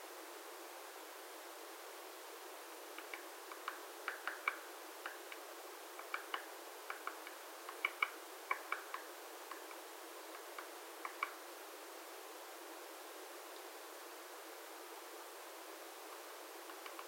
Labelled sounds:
Great Spotted Woodpecker (Dendrocopos major)
- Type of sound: drumming
- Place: Bobingen / Schwettinger -in Bayern, Germany
- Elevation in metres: 516
- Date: 2018-09-06